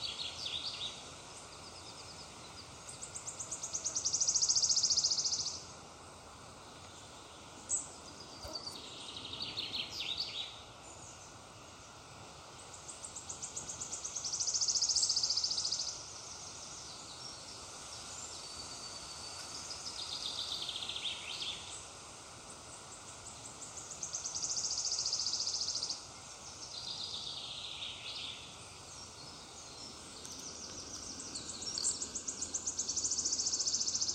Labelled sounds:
Wood Warbler (Phylloscopus sibilatrix)
- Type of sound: song